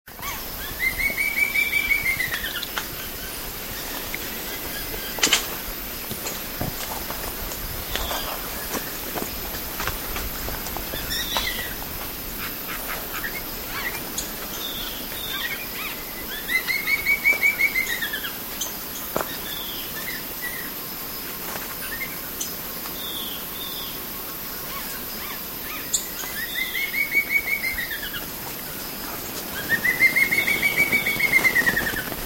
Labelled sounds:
Spot-breasted Antvireo (Dysithamnus stictothorax)
- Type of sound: song
- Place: RPPN Serra Bonita, Camacan, Bahia., Brazil
- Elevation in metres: 850
- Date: 2014-01-12 08:30